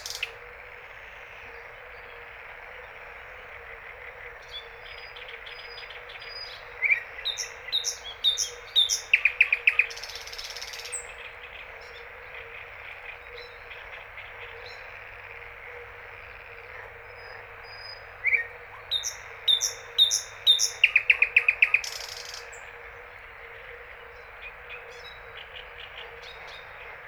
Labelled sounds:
Thrush Nightingale (Luscinia luscinia)
- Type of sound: song